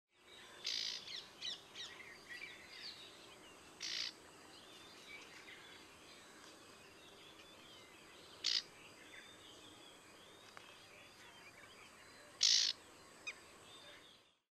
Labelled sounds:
Blyth's Reed Warbler (Acrocephalus dumetorum)
- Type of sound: call
- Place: Keoladeo National Park, Bharatpur, Rajasthan, India
- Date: 2019-04-06 07:30